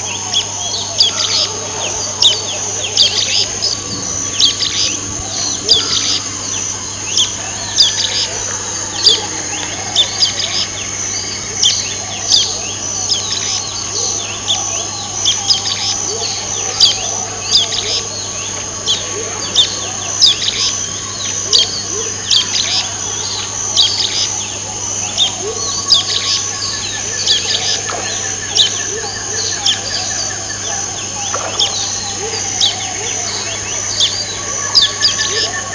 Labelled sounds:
Social Flycatcher (Myiozetetes similis)
- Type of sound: call